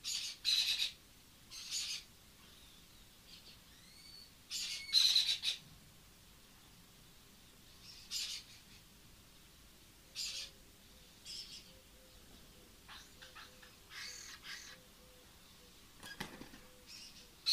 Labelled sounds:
Lesser Kestrel (Falco naumanni)